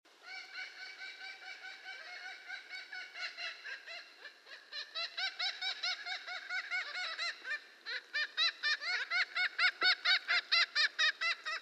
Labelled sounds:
Thick-billed Parrot (Rhynchopsitta pachyrhyncha)
- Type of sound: call
- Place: Cerro Cinco Millas, near Madera, Chihuahua, Mexico
- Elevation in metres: 2400
- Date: 2021-08-10 17:10
- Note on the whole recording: lower colony, incidental while recording quetzals; interval shortened at 3:57 and 8:02; shortened at 8:46 for a single bird gliding into the colony, calling; interval shortened at 9:31